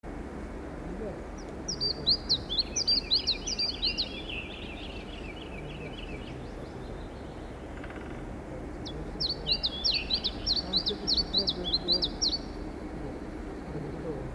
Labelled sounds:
Common Chiffchaff (Phylloscopus collybita)
- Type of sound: song
- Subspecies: tristis
- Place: Purovsky District, Yamalo-Nenets Autonomous Okrug, Russian Federation
- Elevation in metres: 60
- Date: 2018-06-06 02:00